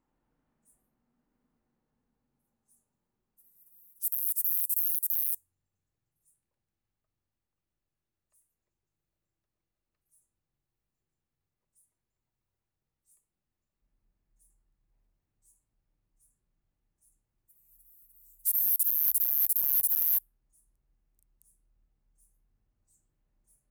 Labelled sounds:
Apennine Saddle Bush-cricket (Ephippiger perforatus)
- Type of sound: calling song
- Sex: male
- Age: adult
- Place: Alberese, Monte dell'Uccellini, Poggia bianca, loc1, Italy
- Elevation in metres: 20
- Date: 2001-10-04 07:00
- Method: studio recording
- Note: (L: specimen BO+R: specimen CO), 20°C